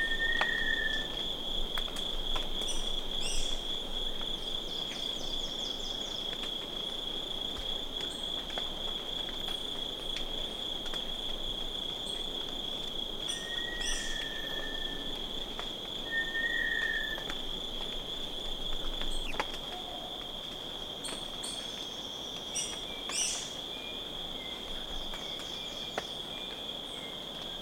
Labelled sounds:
Little Tinamou (Crypturellus soui)
- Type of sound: song